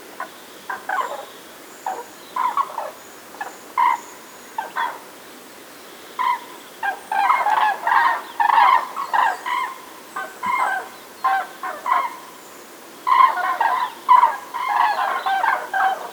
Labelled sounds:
Common Crane (Grus grus)
- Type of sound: flight call
- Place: Saint-Sulpice-Laurière, Haute-Vienne, Nouvelle-Aquitaine, France
- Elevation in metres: 500
- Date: 2013-03-04 10:22